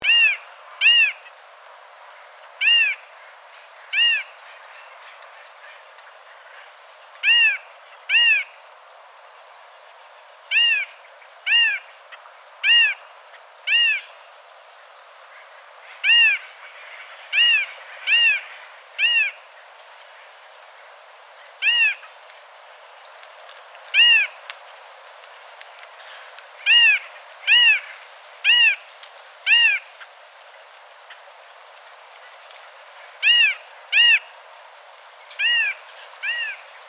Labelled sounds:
White-breasted Nuthatch (Sitta carolinensis)
- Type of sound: call
- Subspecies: aculeata
- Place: Chew's Ridge, Monterey Co., California, United States
- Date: 2009-01-12 11:00